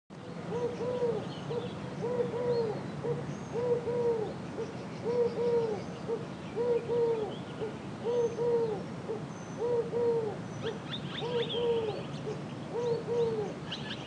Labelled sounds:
Eurasian Collared Dove (Streptopelia decaocto)
- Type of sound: song
- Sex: male
- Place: California (near Moreno Valley), Riverside County, California, United States
- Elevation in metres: 480
- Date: 2017-06-16 08:30
- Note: Male perched upon street lamp sensor cooing in an urban habitat